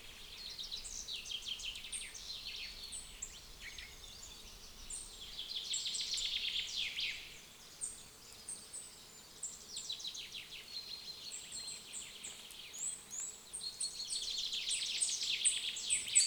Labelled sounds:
Eurasian Nuthatch (Sitta europaea)
- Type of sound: call